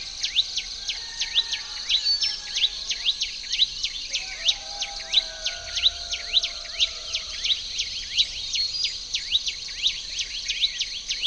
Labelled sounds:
Common Tailorbird (Orthotomus sutorius)
- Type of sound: song